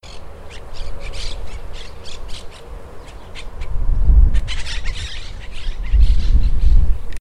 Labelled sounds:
Monk Parakeet (Myiopsitta monachus)
- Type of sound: song
- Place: Tarragonès (near Cambrils), Tarragona, Catalunya, Spain
- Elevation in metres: 30
- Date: 2020-05-20 09:30